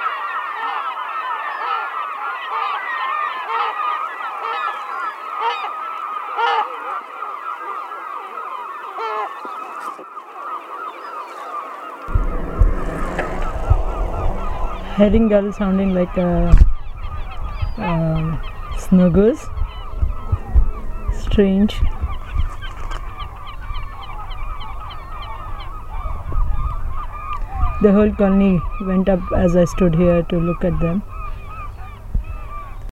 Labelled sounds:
European Herring Gull (Larus argentatus)
- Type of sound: flight call